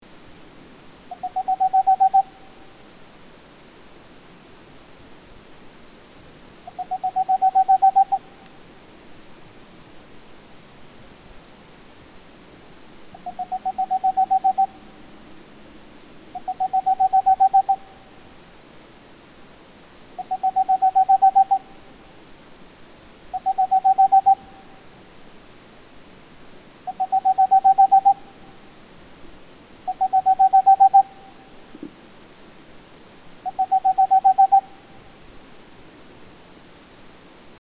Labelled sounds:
Boreal Owl (Aegolius funereus)
- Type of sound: song
- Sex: male
- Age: adult
- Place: Das, Girona, Catalunya, Spain
- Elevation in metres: 1200
- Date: 2012-03-12 22:00
- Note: part of a longer recording